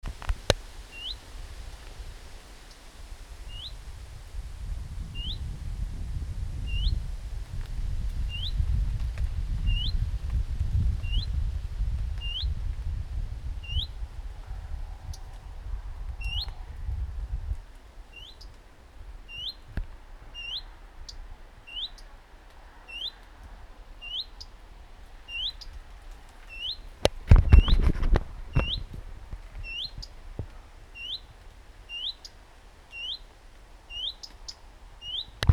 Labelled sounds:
Common Redstart (Phoenicurus phoenicurus)
- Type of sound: alarm call
- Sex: female
- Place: Gmina Leoncin (near Wilków Polski), Powiat nowodworski, mazowieckie, Poland
- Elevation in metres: 70
- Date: 2019-07-06 10:00
- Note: Female about 2 m from the nest with nestlings (at the age about 10 days)